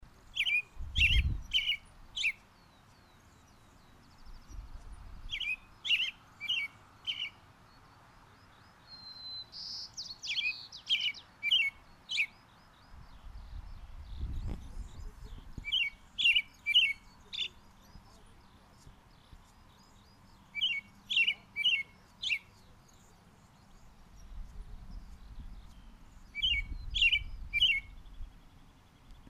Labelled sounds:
American Robin (Turdus migratorius)
- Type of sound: song
- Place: Sidney, Capital, British Columbia, Canada
- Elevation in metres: 10
- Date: 2013-02-08 16:30